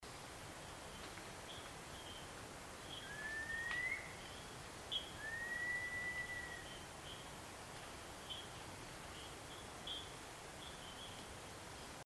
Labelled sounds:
Barred Puffbird (Nystalus radiatus)
- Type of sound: song
- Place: Nanegalito (near Tandayapa), Distrito Metropolitano de Quito, Pichincha, Ecuador
- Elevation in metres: 1800
- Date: 2019-11-05 12:30